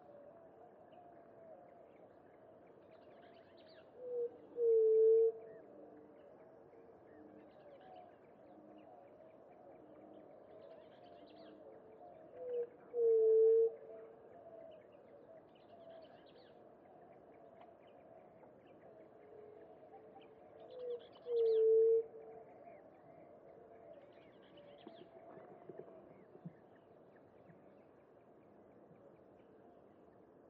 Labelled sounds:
White-tipped Dove (Leptotila verreauxi)
- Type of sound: song